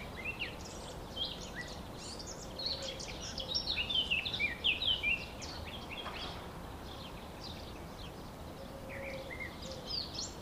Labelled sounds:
Eurasian Blackcap (Sylvia atricapilla)
- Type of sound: song